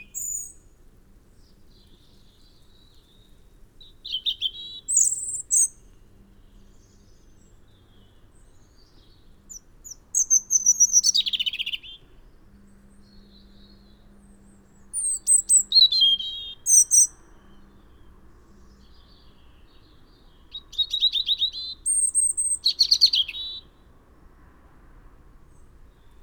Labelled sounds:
European Robin (Erithacus rubecula)
- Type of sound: song